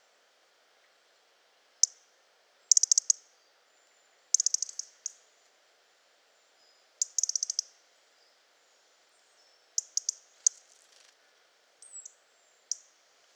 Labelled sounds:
European Robin (Erithacus rubecula)
- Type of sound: alarm call